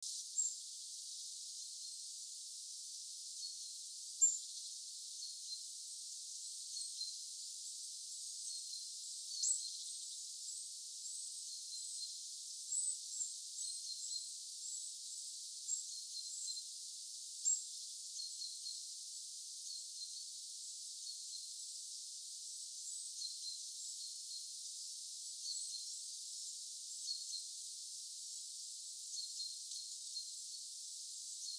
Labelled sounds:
Goldcrest (Regulus regulus)
- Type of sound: call
- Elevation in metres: 500
- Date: 2016-10-27 12:30
- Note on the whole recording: "call & frightening call" -- in mixed forest - sound was trapped